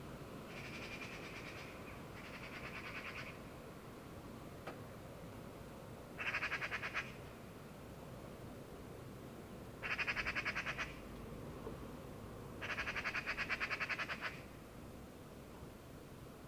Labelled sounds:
Eurasian Magpie (Pica pica)
- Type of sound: call